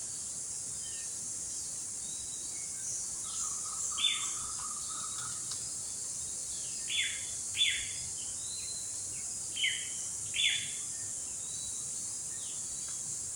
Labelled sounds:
Scarlet-rumped Cacique (Cacicus microrhynchus)
- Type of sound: song